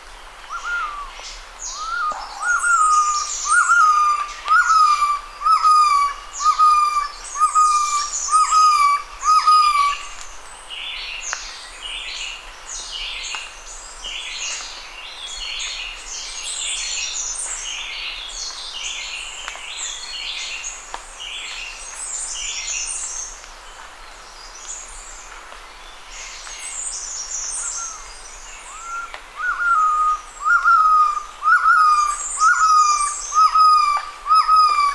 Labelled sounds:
Golden-headed Quetzal (Pharomachrus auriceps)
- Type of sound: song